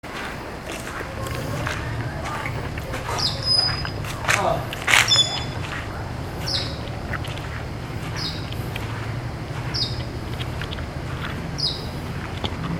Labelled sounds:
Coleto (Sarcops calvus)
- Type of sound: song
- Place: Puerto Galera, Oriental Mindoro, MIMAROPA, Philippines
- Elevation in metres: 340
- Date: 2016-10-19 08:00